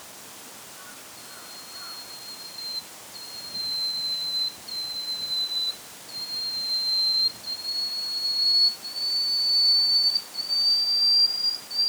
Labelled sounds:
Yellow-bellied Bush Warbler (Horornis acanthizoides)
- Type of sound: song
- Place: Alishan National Forest Recreation Area, Chiayi County, Taiwan
- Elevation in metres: 2300
- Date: 1983-04-12 09:15
- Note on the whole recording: Two birds close to ground, in conifer forest with dense stands of dwarf bamboo at 2300m